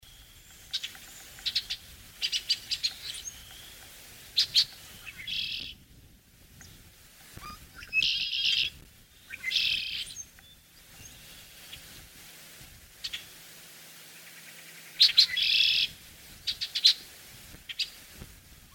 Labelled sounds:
Red-winged Blackbird (Agelaius phoeniceus)
- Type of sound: call, song
- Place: Bald Mountain Park, South RA, Oakland County, MI, United States
- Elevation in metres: 280
- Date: 2016-04-19 12:30